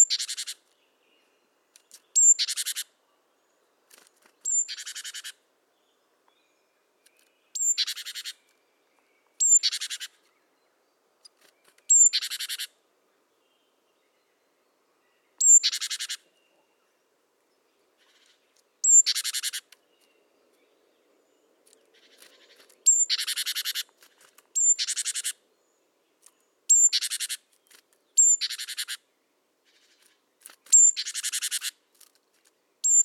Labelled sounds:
Great Tit (Parus major)
- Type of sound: call